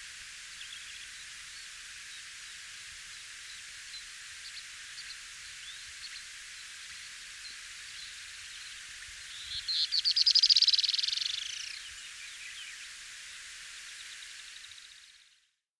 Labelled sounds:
Line-fronted Canastero (Asthenes urubambensis)
- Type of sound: song